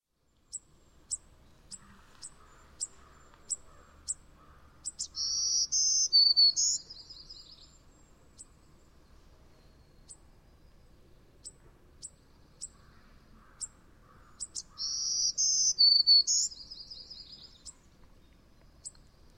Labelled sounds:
Black-throated Green Warbler (Setophaga virens)
- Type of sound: call, song
- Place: Bremen, Lincoln, Maine, United States
- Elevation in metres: 10
- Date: 2012-06-25 06:00